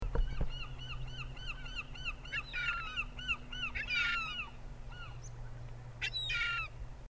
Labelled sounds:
European Herring Gull (Larus argentatus)
- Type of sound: call
- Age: adult, juvenile
- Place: Hillock Rd End (near Dunrossness), Shetland Islands, Scotland, United Kingdom
- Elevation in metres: 0
- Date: 2020-08-18 14:30
- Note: Calls from distant adult followed by much closer juvenile